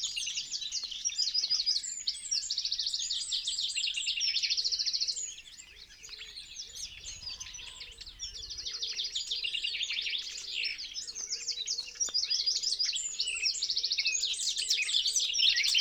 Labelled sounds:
Eurasian Blackcap (Sylvia atricapilla)
- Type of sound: song